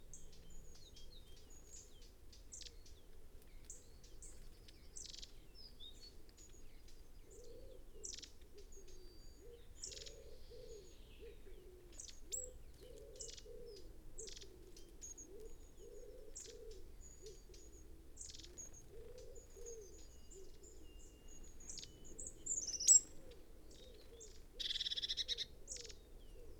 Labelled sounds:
Long-tailed Tit (Aegithalos caudatus)
- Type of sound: call
- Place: Ryedale District (near West Lutton), North Yorkshire, England, United Kingdom
- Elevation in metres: 90
- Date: 2016-08-02 06:42